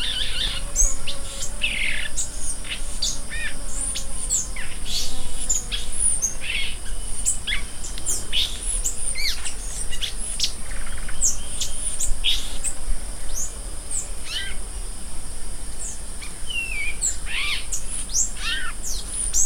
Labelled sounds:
Violaceous Euphonia (Euphonia violacea)
- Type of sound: song